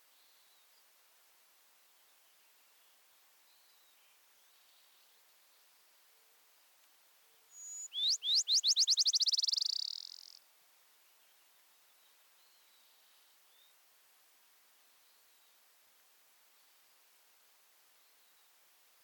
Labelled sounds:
Black-chinned Sparrow (Spizella atrogularis)
- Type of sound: song